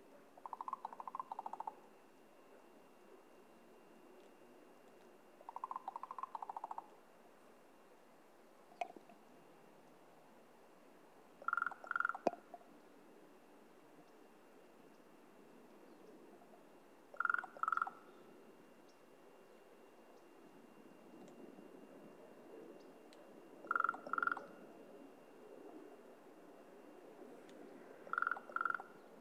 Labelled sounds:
Northern Raven (Corvus corax)
- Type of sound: call